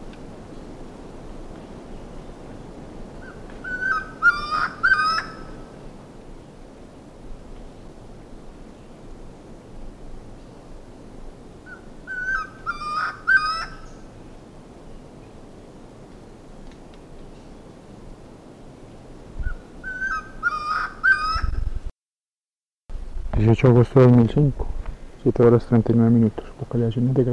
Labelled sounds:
Chestnut-crowned Antpitta (Grallaria ruficapilla)
- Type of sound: song